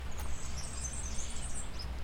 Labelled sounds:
European Serin (Serinus serinus)
- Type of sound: call, subsong
- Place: Baix Camp (near Cambrils), Tarragona, Catalunya, Spain
- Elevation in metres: 0
- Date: 2020-06-13 11:30